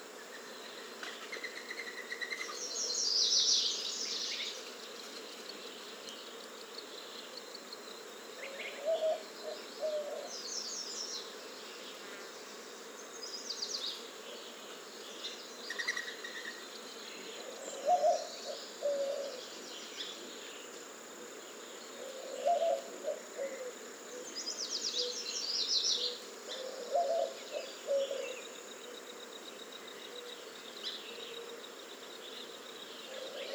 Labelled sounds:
White-winged Dove (Zenaida asiatica)
- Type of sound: song